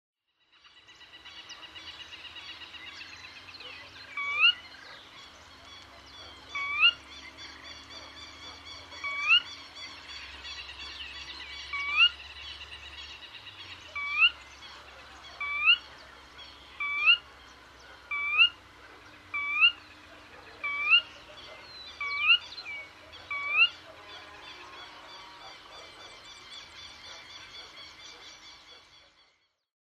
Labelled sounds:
Sora (Porzana carolina)
- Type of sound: song
- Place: Guasca wetlands, Cundinamarca, Colombia
- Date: 2021-11-27 07:00